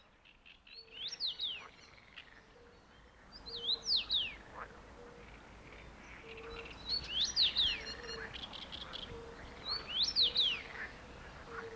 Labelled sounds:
Common Rosefinch (Carpodacus erythrinus)
- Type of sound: song
- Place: Rodzinny Ogród Działkowy "Dojlidy" (near Białystok), Białystok, Podlaskie Voivodeship, Poland
- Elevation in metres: 140
- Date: 2022-05-23 10:30